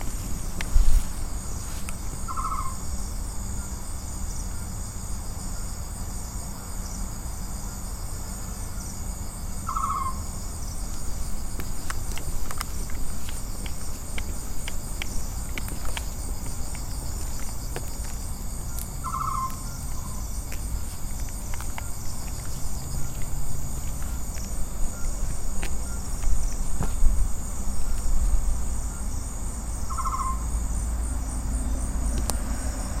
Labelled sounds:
African Scops Owl (Otus senegalensis)
- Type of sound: call
- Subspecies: senegalensis
- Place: University of Ghana campus, Accra, Ghana
- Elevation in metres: 70
- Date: 2021-11-23 23:58
- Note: Probably the same pair as in XC697072